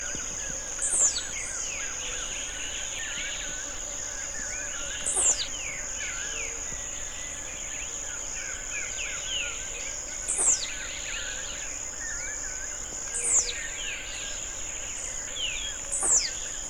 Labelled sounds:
Blue-black Grassquit (Volatinia jacarina)
- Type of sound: song
- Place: Canoabo area, Carabobo 200 -, Venezuela
- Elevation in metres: 300
- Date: 1997-07-06 07:00